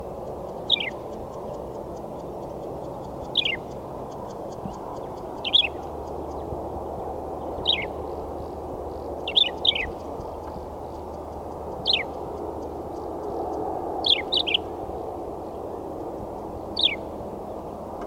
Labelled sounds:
Eastern Clapper Lark (Mirafra fasciolata)
- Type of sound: call
- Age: adult
- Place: Damfontein, Reddersburg, Free State, South Africa
- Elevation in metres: 1400
- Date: 2021-08-09 08:00